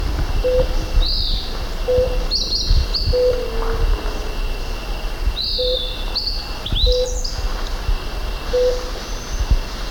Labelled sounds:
Blue Ground Dove (Claravis pretiosa)
- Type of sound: song
- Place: Carara NP, Puntarenas Prov., Costa Rica
- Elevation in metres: 260
- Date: 1996-03-04